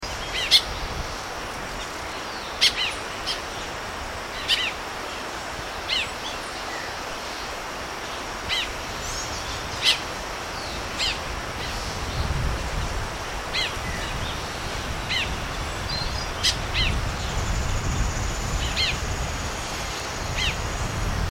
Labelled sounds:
Lemon-rumped Tanager (Ramphocelus icteronotus)
- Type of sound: call
- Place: El Valle de Anton, Cocle, Panama
- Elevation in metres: 600
- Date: 2008-03-06 08:15
- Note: A calling female